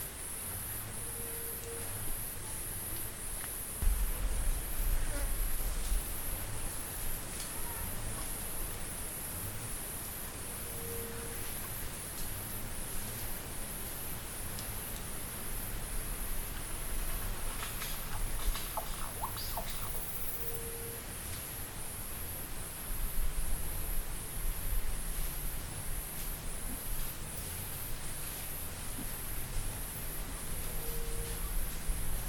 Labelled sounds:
White-tipped Dove (Leptotila verreauxi)
- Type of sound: song
- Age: adult
- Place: Araguaína, Tocantins Chácara do Pedro Araujo, Brazil
- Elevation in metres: 220
- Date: 2023-07-10 17:49
- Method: in the hand